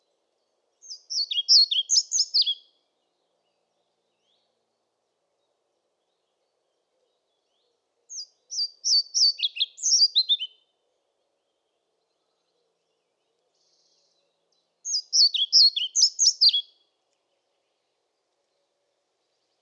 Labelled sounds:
European Pied Flycatcher (Ficedula hypoleuca)
- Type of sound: song
- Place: Fontainebleau, Seine-et-Marne, Île-de-France, France
- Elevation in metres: 130
- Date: 2020-05-18 06:00